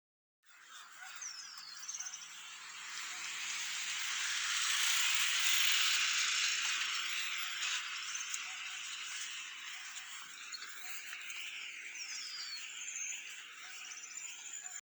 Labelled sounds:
Tropical Kingbird (Tyrannus melancholicus)
- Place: Los Esteros (near Manta), Manta, Manabí, Ecuador
- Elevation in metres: 20
- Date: 2022-07-25 07:50